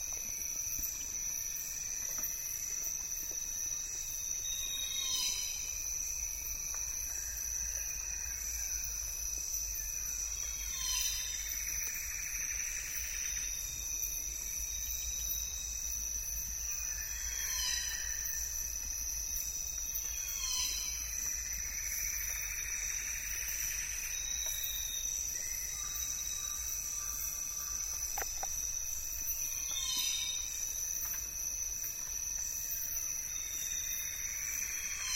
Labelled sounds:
Spangled Drongo (Dicrurus bracteatus)
- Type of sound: call